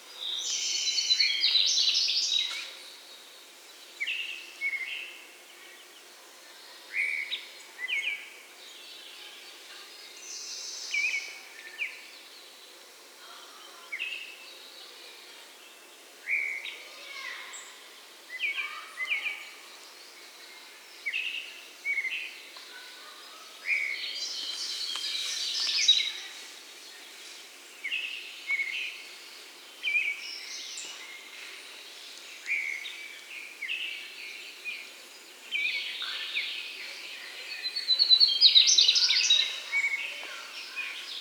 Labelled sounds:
Mugimaki Flycatcher (Ficedula mugimaki)
- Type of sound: song